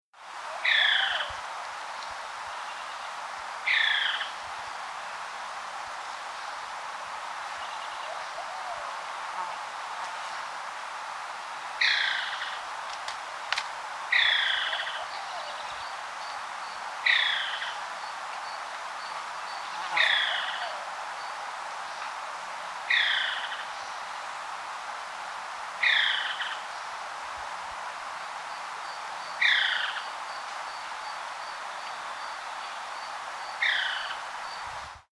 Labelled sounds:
Masked Trogon (Trogon personatus)